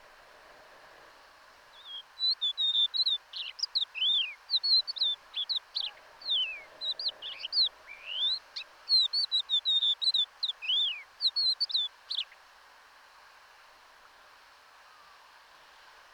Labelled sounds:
Crested Lark (Galerida cristata)
- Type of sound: song
- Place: Canet-en-Roussillon, Pyrénées-Orientales, Occitanie, France
- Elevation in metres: 0
- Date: 2017-05-26 16:39